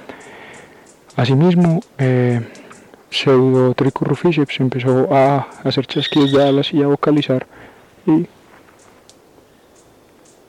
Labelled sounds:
Rufous-headed Pygmy Tyrant (Pseudotriccus ruficeps)
- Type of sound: call